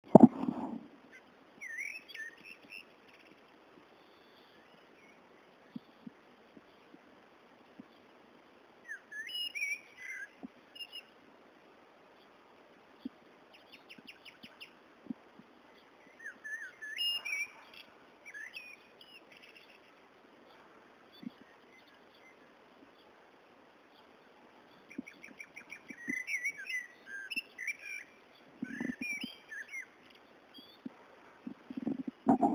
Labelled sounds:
Common Blackbird (Turdus merula)
- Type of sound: song
- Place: Spree-Neiße (near Tschernitz), Brandenburg, Germany
- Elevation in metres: 130
- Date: 2015-05-20 17:00